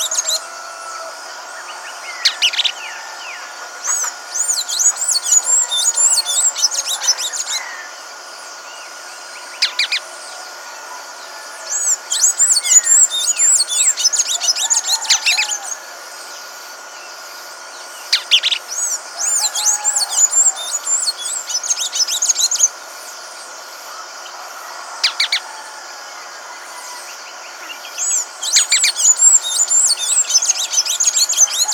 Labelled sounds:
Mouse-colored Tyrannulet (Phaeomyias murina)
- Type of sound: dawn song